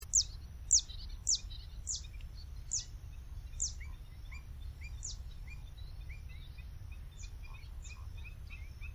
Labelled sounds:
Zitting Cisticola (Cisticola juncidis)
- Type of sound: song
- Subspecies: juncidis
- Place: Cabras, Provincia di Oristano, Sardegna, Italy
- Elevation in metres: 0
- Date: 2016-07-07 09:00